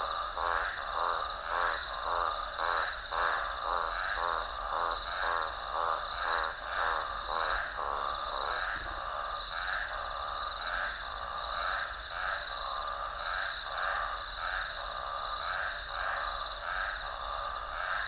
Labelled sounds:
Garman's Toad (Sclerophrys garmani)
- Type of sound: advertisement call